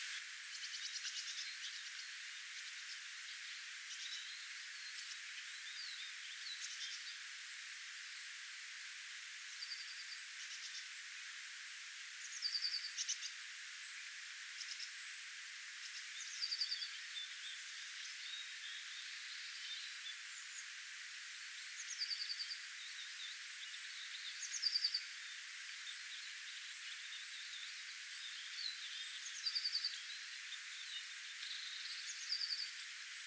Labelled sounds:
Eurasian Blue Tit (Cyanistes caeruleus)
- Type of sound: call, song
- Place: Siebentischwald, Augsburg, Bavarian Swabia, Bavaria(katta 1), Germany
- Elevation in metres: 500
- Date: 2016-02-13 11:00